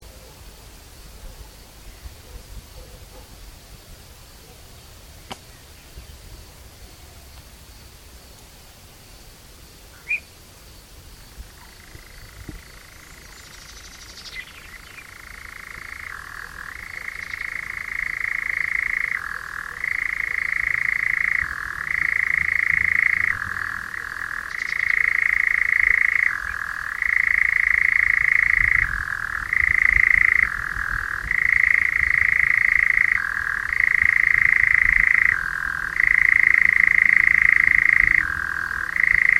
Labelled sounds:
European Nightjar (Caprimulgus europaeus)
- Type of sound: call, song
- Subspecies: meridionalis
- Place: Ogledaloto, Strelcha, Pazardzhik Province, Bulgaria
- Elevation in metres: 600
- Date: 2015-06-03 21:05